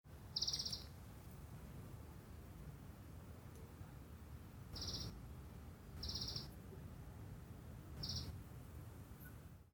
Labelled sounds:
Ultramarine Flycatcher (Ficedula superciliaris)
- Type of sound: call
- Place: New Delhi, South Delhi, Delhi, India
- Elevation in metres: 240
- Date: 2017-02-17 11:30
- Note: One male seen calling from a silk cotton tree